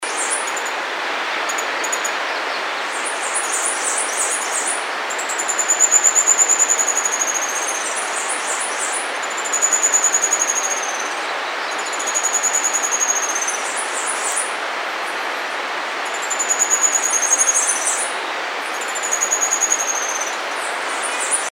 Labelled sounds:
Ocellated Piculet (Picumnus dorbignyanus)
- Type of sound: call, song
- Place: Nor Yungas, Departamento Autónomo de La Paz, Bolivia
- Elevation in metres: 1200
- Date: 2014-09-19 08:00
- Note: Response to playback from a female-plumaged bird that was perched about 8-10m up in Acacia-like tree overhanging slope downslope from road, responding to playback from Laguna Volcan, Bermejo, Santa Cruz. Bird had dark scalloped margins to breast feathers with white centers, fulvous flanks with dark narrow edges on belly feathers. Back was relatively unmarked olive-brown, perhaps with a little pale spotting. Identity not clear, as this is not far from the type locality of P. albosquamatus, so I'm not sure which form this represents... perhaps they interbreed here? Tour clients may have gotten photos of this bird, but I have none on hand at this time